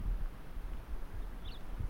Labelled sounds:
African Crimson-winged Finch (Rhodopechys alienus)
- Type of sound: flight call
- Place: Al Haouz, Marrakech-Safi, Morocco
- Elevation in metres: 2600
- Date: 2019-03-28 14:00